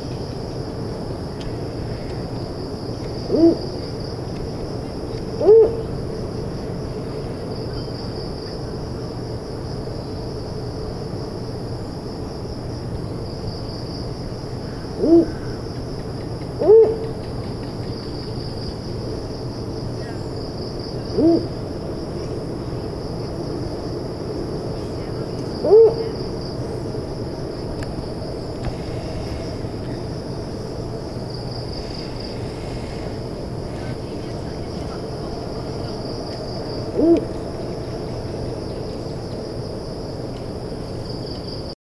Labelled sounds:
Spotted Wood Owl (Strix seloputo)
- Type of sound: call